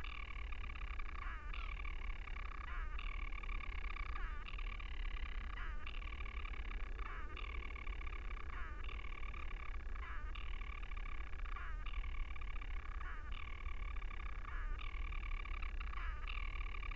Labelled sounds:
European Storm Petrel (Hydrobates pelagicus)
- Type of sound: song